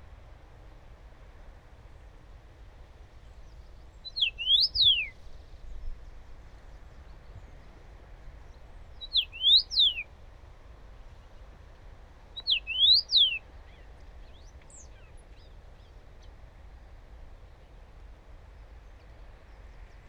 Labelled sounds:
Common Rosefinch (Carpodacus erythrinus)
- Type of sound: song